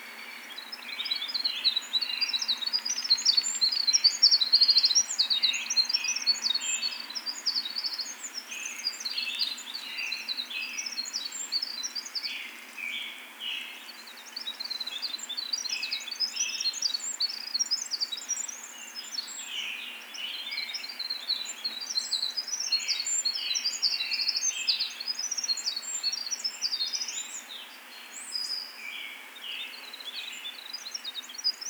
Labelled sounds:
Winter Wren (Troglodytes hiemalis)
- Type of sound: song